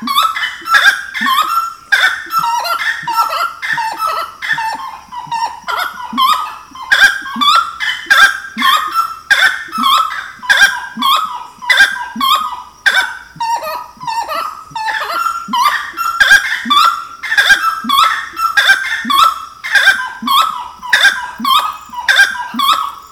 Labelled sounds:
Grey-cowled Wood Rail (Aramides cajaneus)
- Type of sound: song